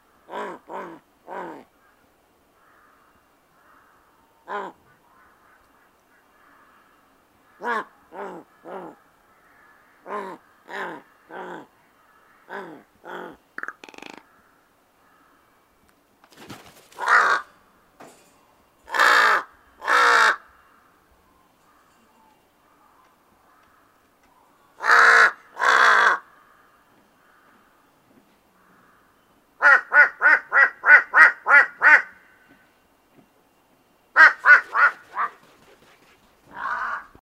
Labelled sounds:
Large-billed Crow (Corvus macrorhynchos)
- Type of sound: call